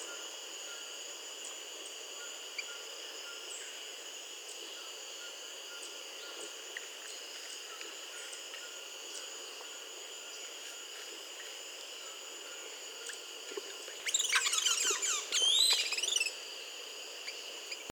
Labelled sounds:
Pink-throated Becard (Pachyramphus minor)